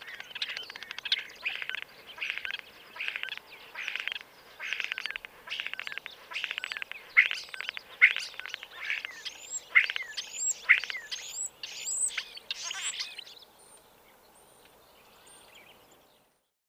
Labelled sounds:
Common Starling (Sturnus vulgaris)
- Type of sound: song